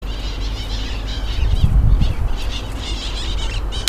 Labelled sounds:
White-eyed Parakeet (Psittacara leucophthalmus)
- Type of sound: song
- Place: Iporá, State of Goiás, Brazil
- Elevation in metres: 600
- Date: 2022-06-24 07:35